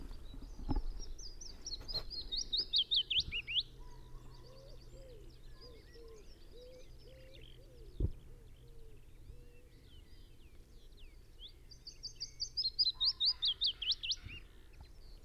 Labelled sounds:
Willow Warbler (Phylloscopus trochilus)
- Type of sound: song
- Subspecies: trochilus
- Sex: male
- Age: adult
- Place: Ryedale District, (near West Lutton), North Yorkshire, England, United Kingdom
- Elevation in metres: 100
- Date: 2020-04-12 07:17
- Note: Willow warbler song ... dpa 4060s in parabolic to MixPre3 ... not filtered ... background noise ... footfall